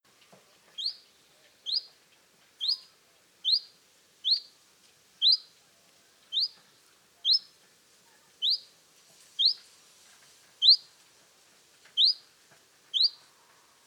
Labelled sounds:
Common Chiffchaff (Phylloscopus collybita)
- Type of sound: call
- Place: Ophaalbrug 'De Kwakel' (near Nieuwkoop), Nieuwkoop, Zuid-Holland, Netherlands
- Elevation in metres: 0
- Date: 2020-11-29 10:15